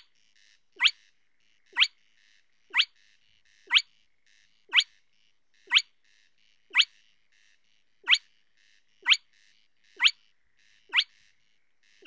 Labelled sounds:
Spotted Crake (Porzana porzana)
- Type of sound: song